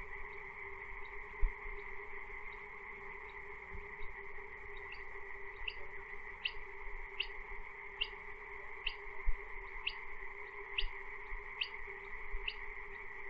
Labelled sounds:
Spotted Crake (Porzana porzana)
- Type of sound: song